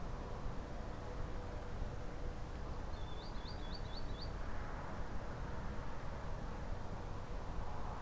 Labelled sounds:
Green Sandpiper (Tringa ochropus)
- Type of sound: nocturnal flight call
- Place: Clevedon, North Somerset, England, United Kingdom
- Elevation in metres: 10
- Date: 2020-08-14 00:52